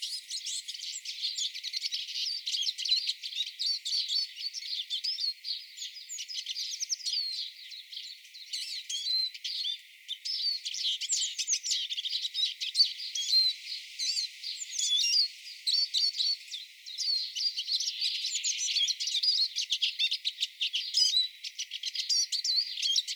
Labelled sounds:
Eurasian Siskin (Spinus spinus)
- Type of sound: song